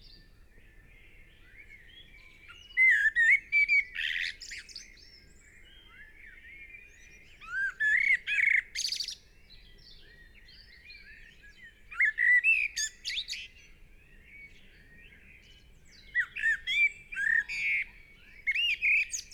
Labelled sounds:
Common Blackbird (Turdus merula)
- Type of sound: song